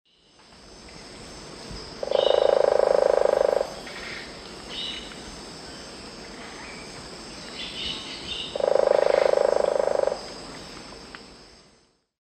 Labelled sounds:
Rufous-headed Woodpecker (Celeus spectabilis)
- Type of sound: drum
- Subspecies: spectabilis
- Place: Orellana: Right (s) bank of Río Napo at Pompeya, Ecuador
- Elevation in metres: 240